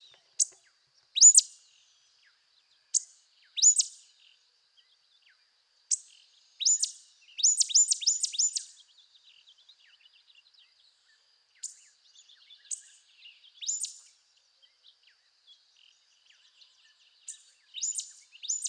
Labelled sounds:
Bridled Sparrow (Peucaea mystacalis)
- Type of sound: song
- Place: San Pablo Etla, Oaxaca, Mexico
- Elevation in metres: 1700
- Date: 2021-06-04 09:00